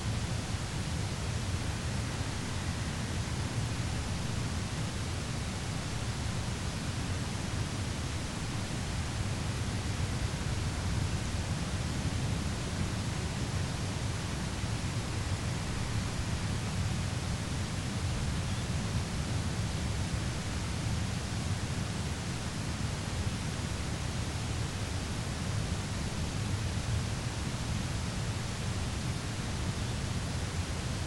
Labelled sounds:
Eurasian Whimbrel (Numenius phaeopus)
- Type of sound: nocturnal flight call